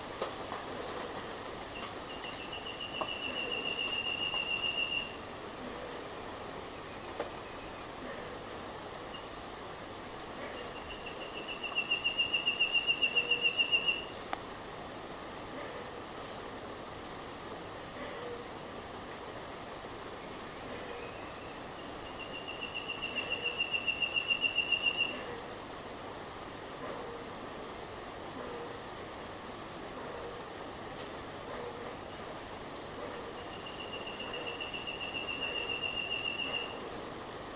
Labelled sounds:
Pied Monarch (Arses kaupi)
- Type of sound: song